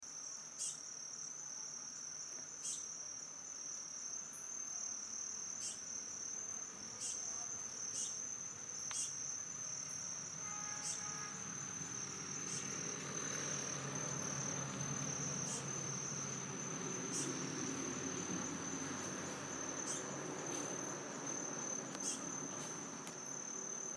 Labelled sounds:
Magnolia Warbler (Setophaga magnolia)
- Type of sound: call
- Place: Vinales Valley National Park, Viñales, Pinar del Río, Cuba
- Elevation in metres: 130
- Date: 2019-01-02 18:00
- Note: Any help?